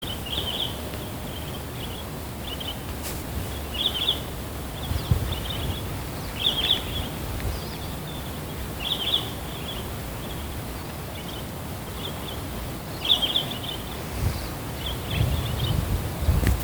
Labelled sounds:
Pine Grosbeak (Pinicola enucleator)
- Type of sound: call
- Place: Mount Vernon, Skagit County, Washington, United States
- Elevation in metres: 20
- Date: 2014-12-07 15:00